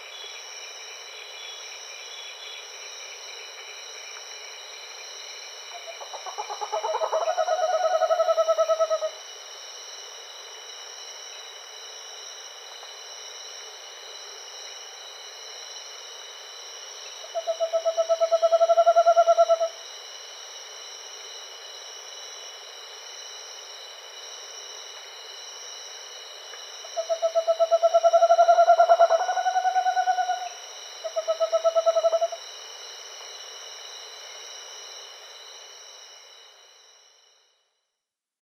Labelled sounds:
Black-capped Screech Owl (Megascops atricapilla)
- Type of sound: song